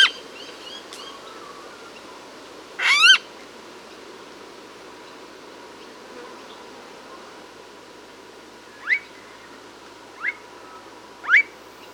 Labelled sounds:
Blue-faced Honeyeater (Entomyzon cyanotis)
- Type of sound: Call